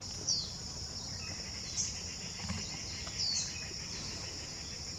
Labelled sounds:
Arctic Warbler (Phylloscopus borealis)
- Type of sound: call
- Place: Taiwan, Taichung City
- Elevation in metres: 300
- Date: 2021-09-18 09:57